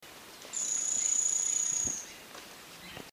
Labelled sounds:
White-barred Piculet (Picumnus cirratus)
- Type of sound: song
- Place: Brazil Araponga, Minas Gerais, Brazil
- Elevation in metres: 950
- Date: 2013-06-01 13:30